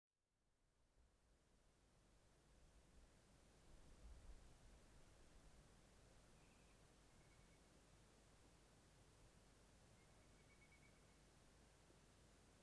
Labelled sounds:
Eurasian Whimbrel (Numenius phaeopus)
- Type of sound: nocturnal flight call
- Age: adult
- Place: Rùm, Highland Council, Scotland, United Kingdom
- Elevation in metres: 10
- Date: 2022-05-03 02:26